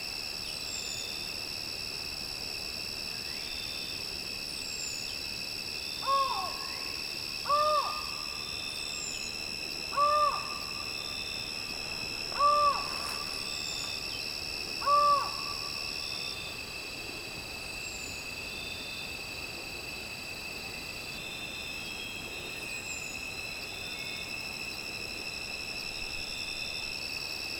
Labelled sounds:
Collared Forest Falcon (Micrastur semitorquatus)
- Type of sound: song